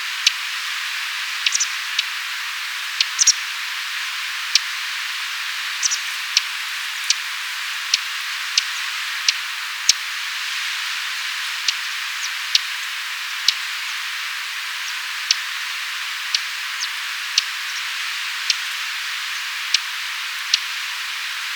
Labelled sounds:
Dusky Warbler (Phylloscopus fuscatus)
- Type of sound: call